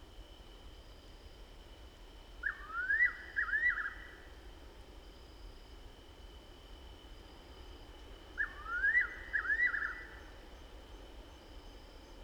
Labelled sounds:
Fiery-necked Nightjar (Caprimulgus pectoralis)
- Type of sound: song